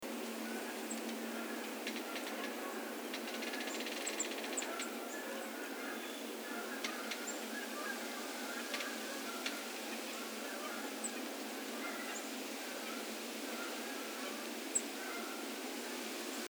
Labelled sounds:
Brown Creeper (Certhia americana)
- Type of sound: call
- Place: Elgin, Kane County, Illinois, United States
- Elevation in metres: 220
- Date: 2017-02-04 13:10
- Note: Very soft foraging calls